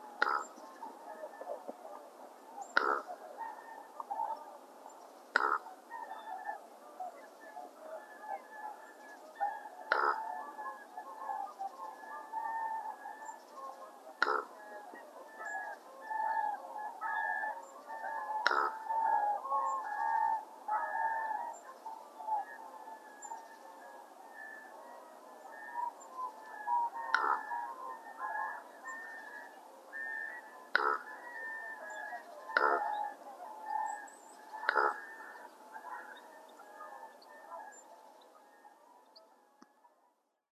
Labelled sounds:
Northern Raven (Corvus corax)
- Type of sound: call